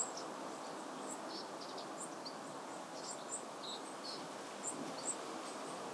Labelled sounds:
Goldcrest (Regulus regulus)
- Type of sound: call
- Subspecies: regulus
- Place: Knott End-on-Sea, Fylde, Lancashire, England, United Kingdom
- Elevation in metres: 0
- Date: 2017-09-22 07:47